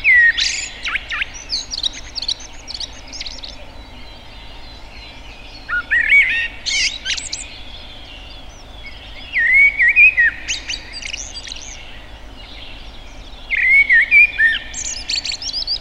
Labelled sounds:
Common Blackbird (Turdus merula)
- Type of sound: song